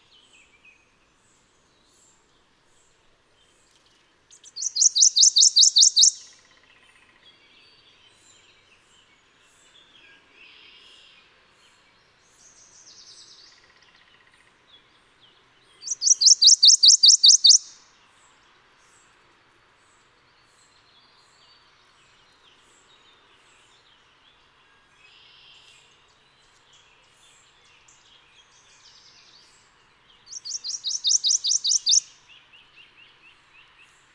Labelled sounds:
Prothonotary Warbler (Protonotaria citrea)